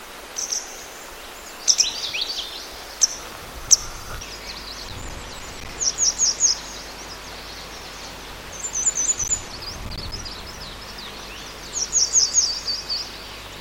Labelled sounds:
Grey Wagtail (Motacilla cinerea)
- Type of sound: call, song
- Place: Jiuzhaigou, China
- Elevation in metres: 2300
- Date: 2015-05-29 10:00